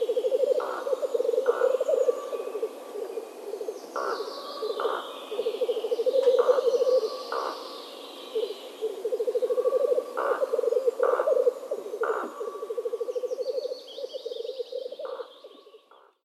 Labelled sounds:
Black Grouse (Lyrurus tetrix)
- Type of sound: display